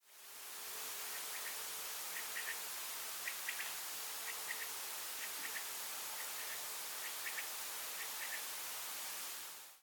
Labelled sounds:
Common Quail (Coturnix coturnix)
- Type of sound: nocturnal flight call
- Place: Lunteren, Ede, Gelderland, Netherlands
- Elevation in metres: 10
- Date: 2020-06-10 02:00